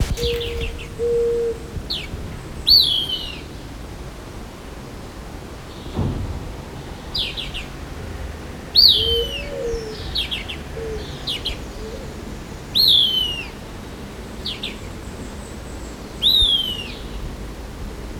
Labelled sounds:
Caribbean Elaenia (Elaenia martinica)
- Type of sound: call, song
- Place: Sion Hill, Saint James, Barbados
- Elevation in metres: 190
- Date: 2019-05-22 07:45